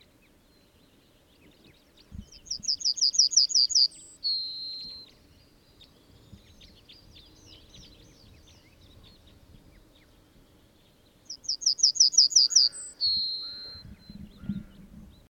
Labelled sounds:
Pine Bunting (Emberiza leucocephalos)
- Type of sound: song